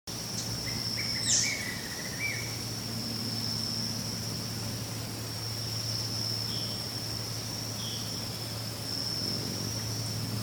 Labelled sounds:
Grey-headed Piprites (Piprites griseiceps)
- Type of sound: song
- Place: Tuis, Turrialba, Provincia de Cartago, Costa Rica
- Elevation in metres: 950
- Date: 2012-10-30 08:30
- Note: Not with a mixed flock, singing by itself in a ravine within advanced second-growth forest, about twelve feet off the ground, not moving very much